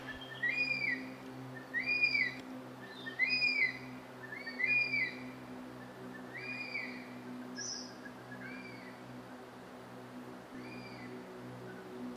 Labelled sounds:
Black Hawk-Eagle (Spizaetus tyrannus)
- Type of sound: song
- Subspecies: tyrannus
- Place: Caraguatatuba, Caraguatatuba, State of São Paulo, Brazil
- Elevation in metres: 600
- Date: 2017-06-02 10:00